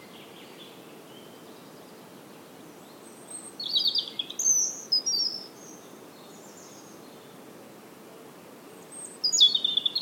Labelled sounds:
European Robin (Erithacus rubecula)
- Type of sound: song